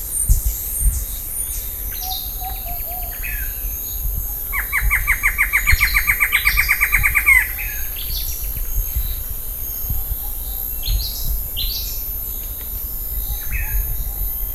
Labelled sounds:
Black-hooded Antshrike (Thamnophilus bridgesi)